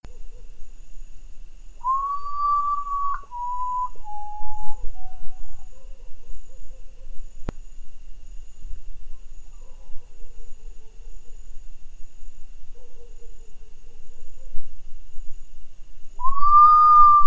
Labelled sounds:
Common Potoo (Nyctibius griseus)
- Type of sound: song
- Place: Santa Rita do Novo Destino, Goiás, Chácara Jayrson, Brazil
- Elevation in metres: 500
- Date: 2020-12-28 19:10